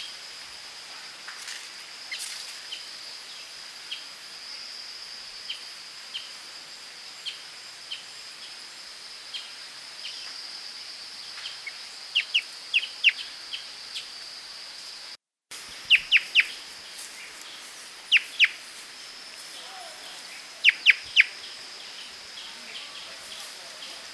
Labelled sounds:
Rufous-margined Antwren (Herpsilochmus rufimarginatus)